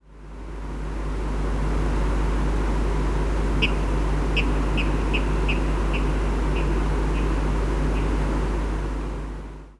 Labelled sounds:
Water Rail (Rallus aquaticus)
- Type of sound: nocturnal flight call
- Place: Nävekvarn, Nyköping Municipality, Södermanlands län, Sweden
- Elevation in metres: 40
- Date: 2021-05-09 00:44